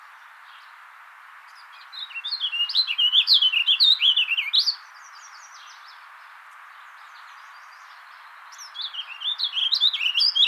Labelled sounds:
Warbling Vireo (Vireo gilvus)
- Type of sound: call, song
- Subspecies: gilvus
- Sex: male
- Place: Shouldice Park, Calgary, Alberta, Canada
- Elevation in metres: 1100
- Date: 2017-07-01 07:24